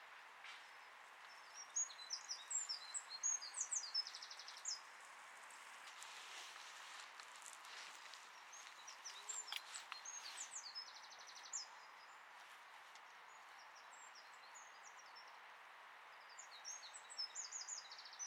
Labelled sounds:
Eurasian Wren (Troglodytes troglodytes)
- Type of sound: song
- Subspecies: troglodytes
- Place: Hamburg, Hamburg, Germany
- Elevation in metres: 20
- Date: 2016-09-19 08:30
- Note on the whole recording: Duetting wrens in urban garden habitat at Planten un Blomen Park. Recording filtered for clarity, spliced to remove interference